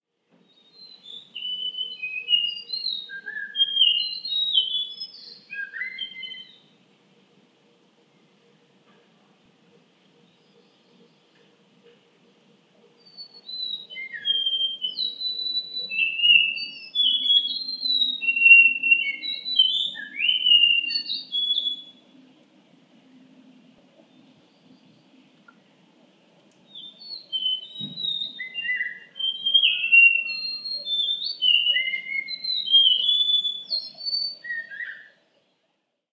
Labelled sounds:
Blue Whistling Thrush (Myophonus caeruleus)
- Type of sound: song
- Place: Sakyong, West Sikkim, Sikkim, India
- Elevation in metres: 1400
- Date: 2022-04-26 10:00